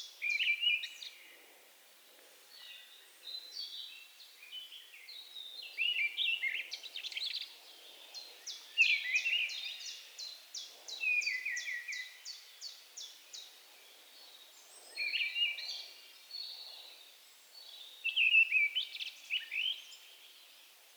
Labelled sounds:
Mistle Thrush (Turdus viscivorus)
- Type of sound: song